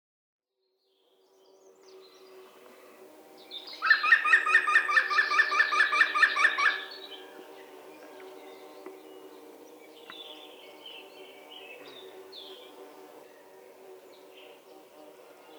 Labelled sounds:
European Green Woodpecker (Picus viridis)
- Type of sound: call
- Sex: male
- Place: Nes, Ringsaker, County of Hedmark, Norway
- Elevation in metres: 260
- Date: 2014-04-25 19:00